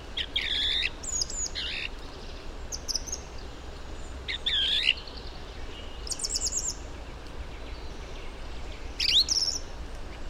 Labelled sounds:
Song Thrush (Turdus philomelos)
- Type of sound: song